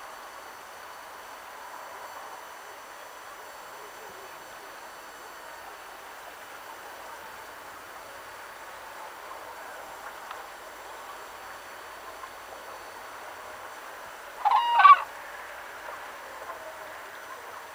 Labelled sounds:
Black-necked Crane (Grus nigricollis)
- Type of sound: call